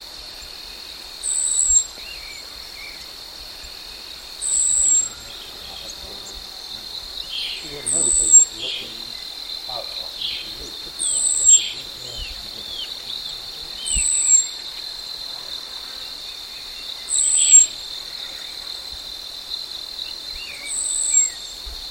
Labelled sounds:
Long-tailed Bush Warbler (Locustella caudata)
- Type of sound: song
- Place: Mount Kitanglad, Mindanao, Philippines
- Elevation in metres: 2500
- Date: 2015-01-20 09:30